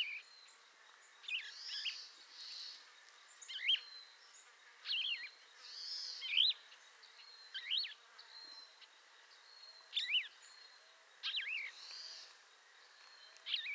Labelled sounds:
Plumbeous Vireo (Vireo plumbeus)
- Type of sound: song